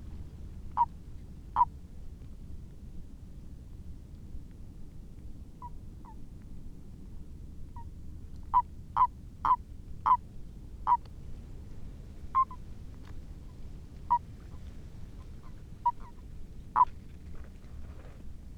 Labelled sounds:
Common Toad (Bufo bufo)
- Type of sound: advertisement call